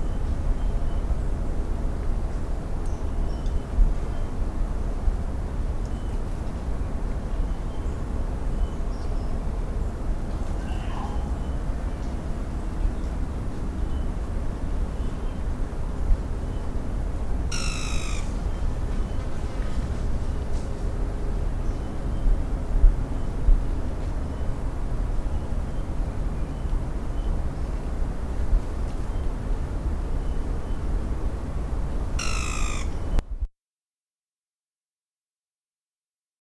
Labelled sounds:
Northern Bentbill (Oncostoma cinereigulare)
- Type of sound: song